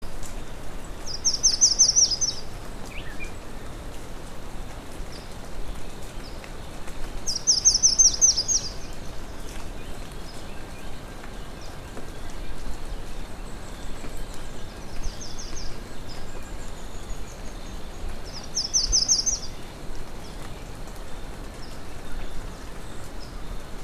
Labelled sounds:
Slate-throated Whitestart (Myioborus miniatus)
- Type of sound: song
- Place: Vereda Las Cumbres, PNN Tatamà, Apía, Risaralda, Colombia
- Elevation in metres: 2200
- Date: 2013-02-10 07:30